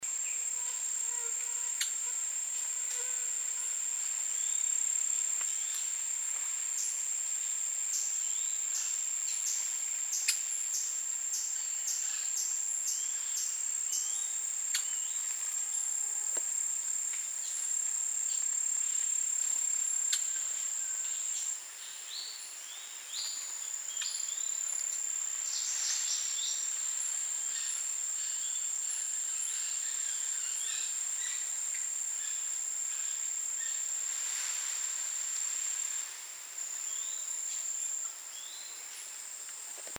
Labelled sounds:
Grey-headed Tanager (Eucometis penicillata)
- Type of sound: call
- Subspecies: albicollis
- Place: Lago Sandoval, Madre de Dios, Peru
- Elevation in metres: 200
- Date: 2013-12-06 11:30
- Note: Natural calls ('tchup') from a bird perched <1m from ground after having just bathed in puddles in dense understory along trail from lake to riverbank. Pink bill seen